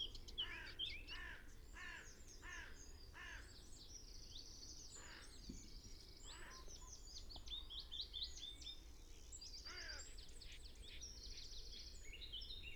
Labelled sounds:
Willow Warbler (Phylloscopus trochilus)